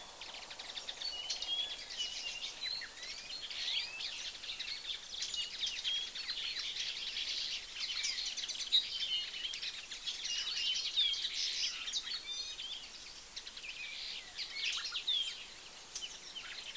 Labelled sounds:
Common Linnet (Linaria cannabina)